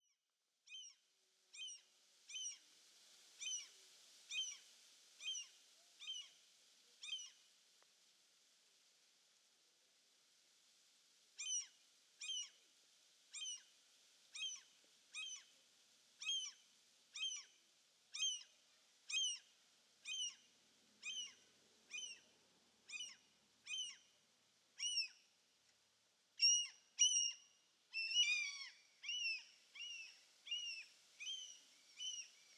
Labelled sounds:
Common Gull (Larus canus)
- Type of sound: call, flight call
- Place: Ödeshög Municipality, Östergötlands län, Sweden
- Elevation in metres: 90
- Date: 2023-08-05 17:29